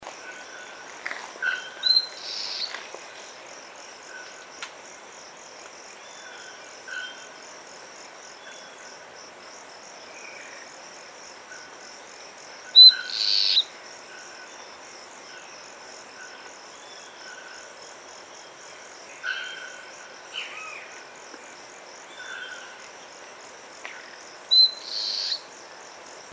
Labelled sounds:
Ochre-rumped Antbird (Drymophila ochropyga)
- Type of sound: song
- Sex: male
- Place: Teresópolis. Três Picos State Park. Fazenda Jacarandá, Brazil
- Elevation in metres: 1400
- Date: 2008-11-11 10:32